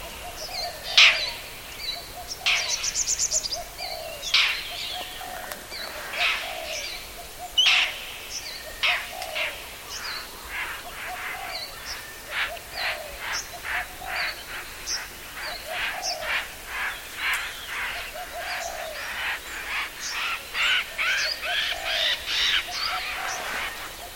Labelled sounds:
Indian Roller (Coracias benghalensis)
- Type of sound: call
- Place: Tmat Boey, Preah Vihear Province, Cambodia
- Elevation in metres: 70
- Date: 2015-02-07 08:00